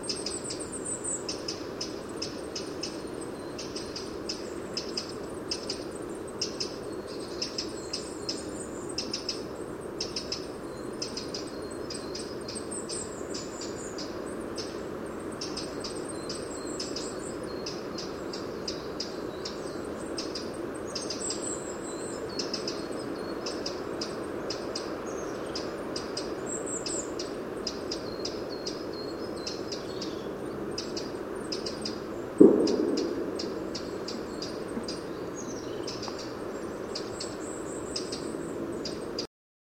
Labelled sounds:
Eurasian Wren (Troglodytes troglodytes)
- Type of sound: alarm call